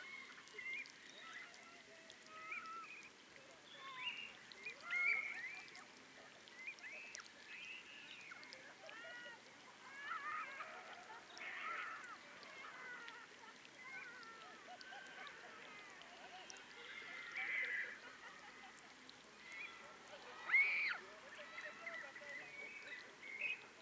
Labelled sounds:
Common Ringed Plover (Charadrius hiaticula)